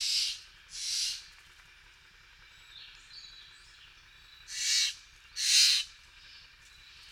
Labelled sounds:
Steller's Jay (Cyanocitta stelleri)
- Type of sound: call
- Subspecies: diademata
- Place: Concordia Municipality, Sinaloa, Mexico
- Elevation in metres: 2000
- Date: 2020-07-10 07:00